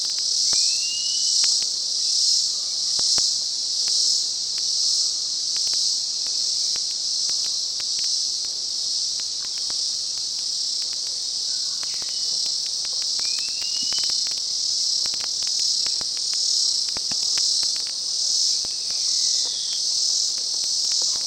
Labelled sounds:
Northern Scrub Robin (Drymodes superciliaris)
- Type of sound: alarm call, call
- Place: Iron Range National Park, QLD, Australia
- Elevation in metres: 90
- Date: 2020-01-09 07:00
- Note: Two birds and two call types, one the rising whistle, the other a harsh "schwee" type contact or alarm cal